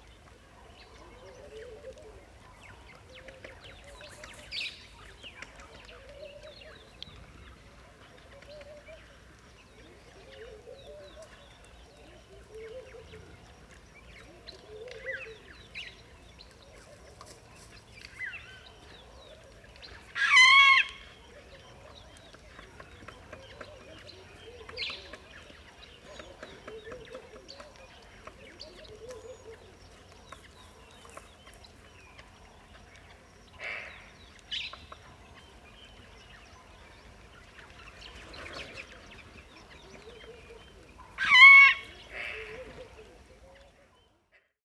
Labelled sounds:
Golden-tailed Woodpecker (Campethera abingoni)
- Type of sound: call